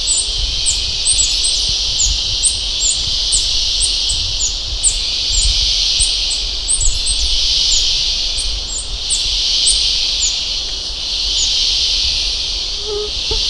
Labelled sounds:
Stripe-throated Hermit (Phaethornis striigularis)
- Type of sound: song